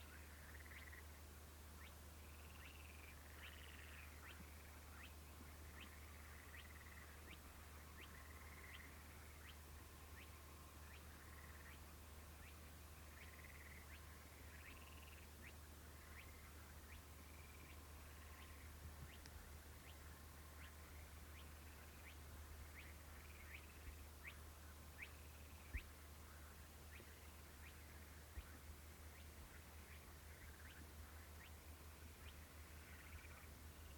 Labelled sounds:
Spotted Crake (Porzana porzana)
- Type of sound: song